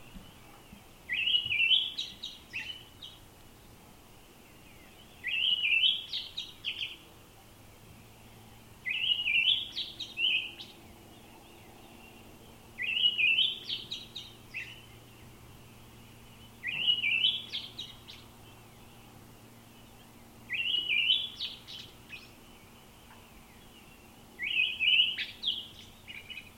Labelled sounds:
Olive Thrush (Turdus olivaceus)
- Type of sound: song
- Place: Grahamstown, Western District, Eastern Cape, South Africa
- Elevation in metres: 600
- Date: 2015-08-15 06:30
- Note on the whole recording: Bird singing as the first bird in the dawn chorus on a late winter's morning half an hour before sunrise on a clear day in a suburban garden